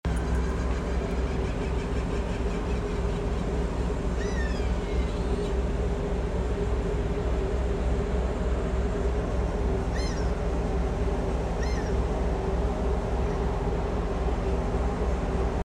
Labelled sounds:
White-eyed Gull (Ichthyaetus leucophthalmus)
- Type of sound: call
- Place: Duba, Duba, Tabuk Province, Saudi Arabia
- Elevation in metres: 0
- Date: 2020-10-07 09:00